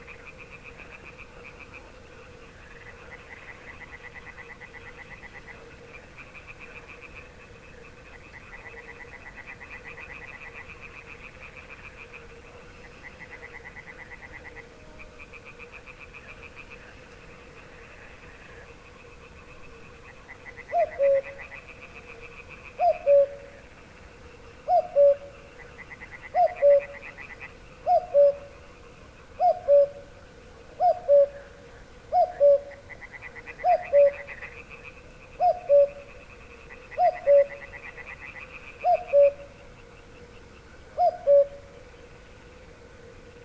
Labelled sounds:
Common Cuckoo (Cuculus canorus)
- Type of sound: song